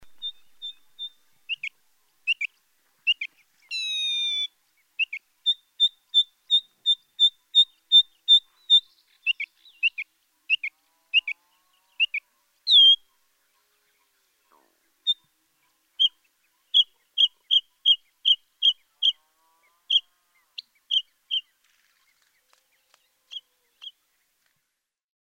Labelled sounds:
Angolan Lark (Mirafra angolensis)